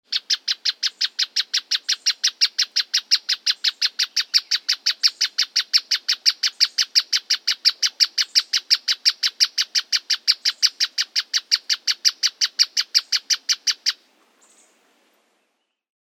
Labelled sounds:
Mouse-colored Tapaculo (Scytalopus speluncae)
- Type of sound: song
- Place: Santo Antônio do Pinhal, Brazil
- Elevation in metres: 1
- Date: 2012-07-24 09:40